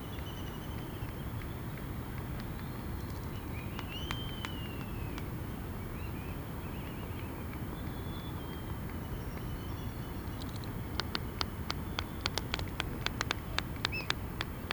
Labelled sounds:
Black-footed Albatross (Phoebastria nigripes)
- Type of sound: call